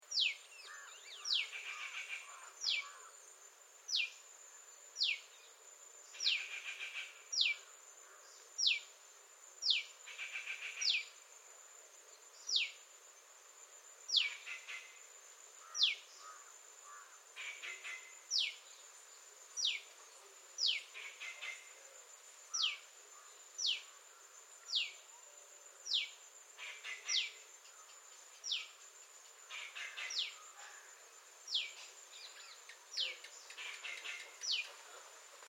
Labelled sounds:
Common Tailorbird (Orthotomus sutorius)
- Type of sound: call, song
- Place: Bommayapalayam, Villupuram, Tamil Nadu, India
- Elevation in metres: 50
- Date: 2016-12-28 18:00
- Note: 2 Birds in the same time (call or song?) in an Eucalyptus forest Deux oiseaux en même temps, Deux cris ou alarmes, dans une forêt d'Eucalyptus